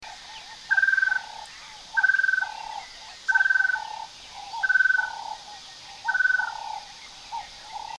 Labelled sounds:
Yellow-fronted Tinkerbird (Pogoniulus chrysoconus)
- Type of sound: call
- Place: Masuku Lodge, Choma, Southern, Zambia
- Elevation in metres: 1200
- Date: 2022-10-22 07:00